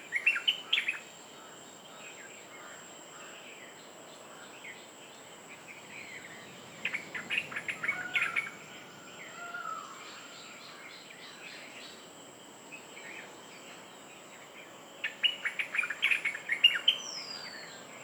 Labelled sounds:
White-browed Bulbul (Pycnonotus luteolus)
- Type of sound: song